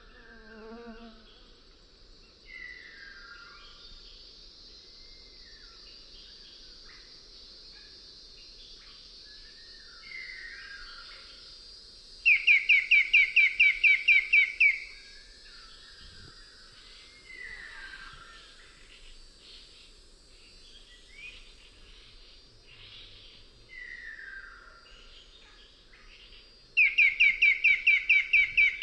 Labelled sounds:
Tsingy Wood Rail (Mentocrex beankaensis)
- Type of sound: song